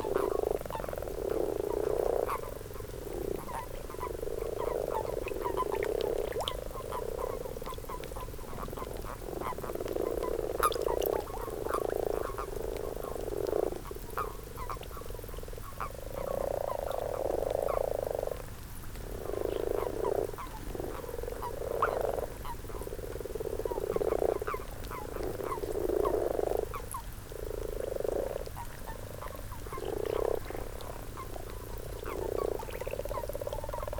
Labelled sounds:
Common Frog (Rana temporaria)
- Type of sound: advertisement call